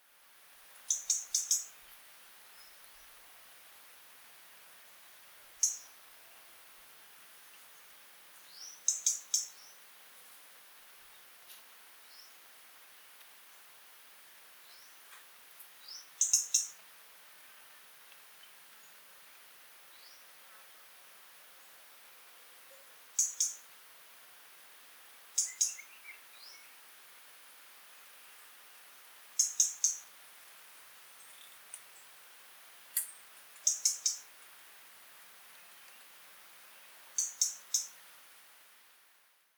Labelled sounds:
Hainan Blue Flycatcher (Cyornis hainanus)
- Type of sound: call
- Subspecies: hainanus
- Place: Nam Pien Yorla Pa, Phou Khao Khouay NP, Vientiane Prefecture, Laos
- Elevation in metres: 460
- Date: 2024-02-17 16:30
- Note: Low in bamboo along road on lower side of resort; ID based on call